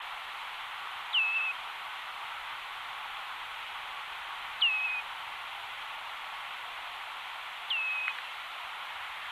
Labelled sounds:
Say's Phoebe (Sayornis saya)
- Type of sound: call
- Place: Tacna area, AZ, United States
- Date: 2007-02-15 09:30
- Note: ID certainty 100%. (Archiv. tape 500 side A track 119 seq. A)